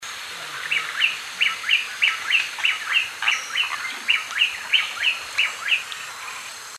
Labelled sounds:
Buff-breasted Wren (Cantorchilus leucotis)
- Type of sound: subsong
- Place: Rio Pixaim, Poconé, Mato Grosso, Brazil
- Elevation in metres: 120
- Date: 2007-07-09 8:07